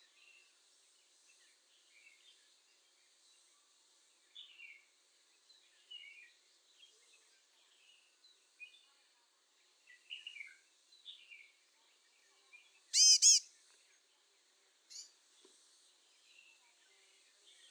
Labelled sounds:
White-bellied Erpornis (Erpornis zantholeuca)
- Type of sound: call